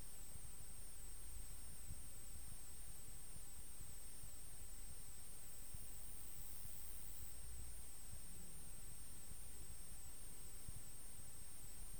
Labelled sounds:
Whitish Meadow Katydid (Conocephalus albescens)
- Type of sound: calling song